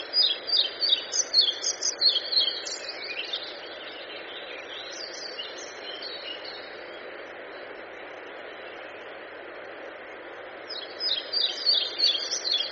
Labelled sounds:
European Pied Flycatcher (Ficedula hypoleuca)
- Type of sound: song